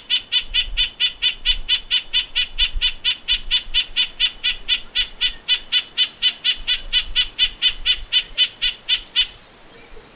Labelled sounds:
Red-breasted Nuthatch (Sitta canadensis)
- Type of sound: song